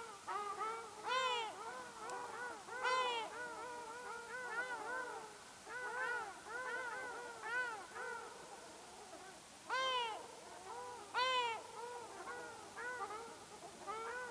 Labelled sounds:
Ruddy Shelduck (Tadorna ferruginea)
- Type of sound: call